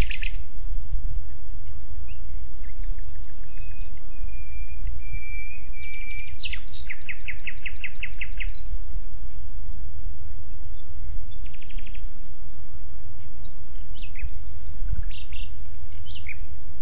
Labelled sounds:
Common Nightingale (Luscinia megarhynchos)
- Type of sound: song